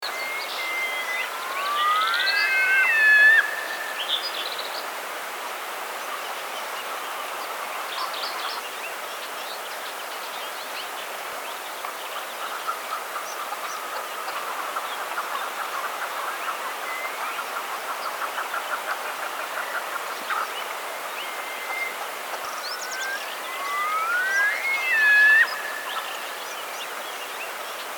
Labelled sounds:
Altai Snowcock (Tetraogallus altaicus)
- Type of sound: song
- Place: Baga Bogt, Baruunbayan-Ulaan, Övörkhangai, Mongolia
- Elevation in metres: 2650
- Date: 2017-05-27 07:14